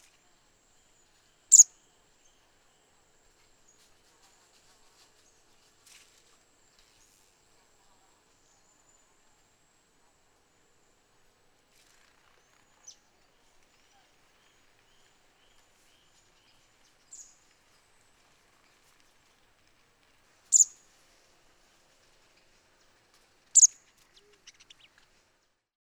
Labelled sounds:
Togian White-eye (Zosterops somadikartai)
- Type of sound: call